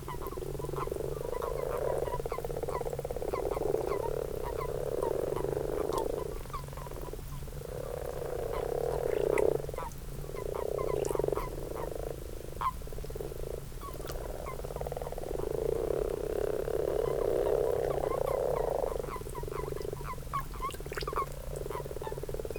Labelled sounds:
Common Frog (Rana temporaria)
- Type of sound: advertisement call